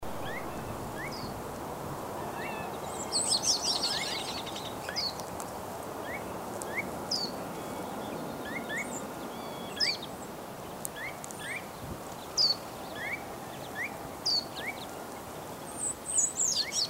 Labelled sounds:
Phainopepla (Phainopepla nitens)
- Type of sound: call, song
- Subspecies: lepida
- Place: Sunset Park, Las Vegas, Nevada, United States
- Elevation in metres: 300
- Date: 2009-03-05
- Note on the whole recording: At least four birds here circling through the brush